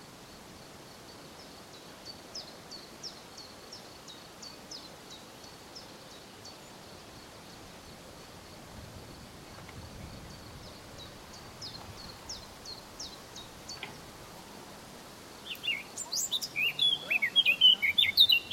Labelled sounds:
Eurasian Blackcap (Sylvia atricapilla)
- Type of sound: song